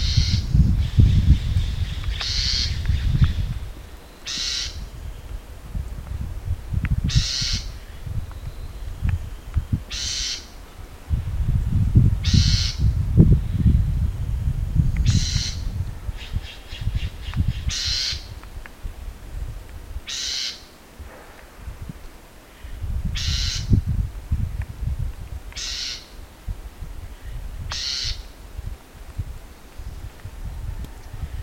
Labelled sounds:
Bewick's Wren (Thryomanes bewickii)
- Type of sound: alarm call